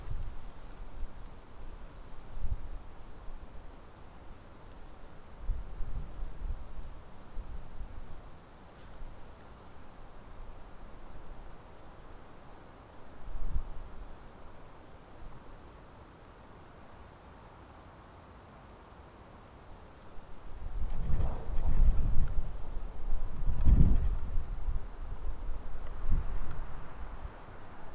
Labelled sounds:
Rock Bunting (Emberiza cia)
- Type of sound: call
- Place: Refugi amitges, Parque Nacional de Aigüestortes, Lleida, Catalunya, Spain
- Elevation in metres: 2300
- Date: 2022-06-24 12:30